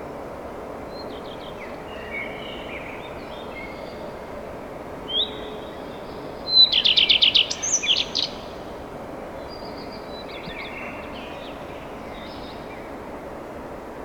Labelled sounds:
Common Redstart (Phoenicurus phoenicurus)
- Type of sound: song